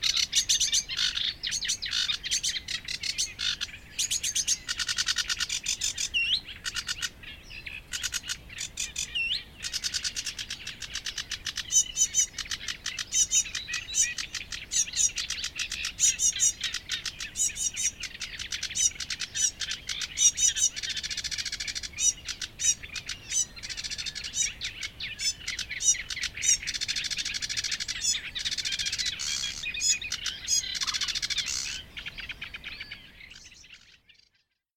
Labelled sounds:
Sedge Warbler (Acrocephalus schoenobaenus)
- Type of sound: song